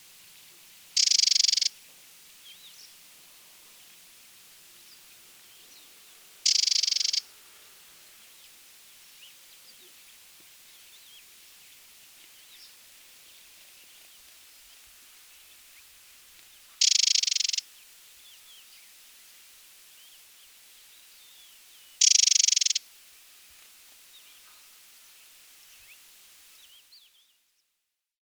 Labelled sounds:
Spectacled Warbler (Curruca conspicillata)
- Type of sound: call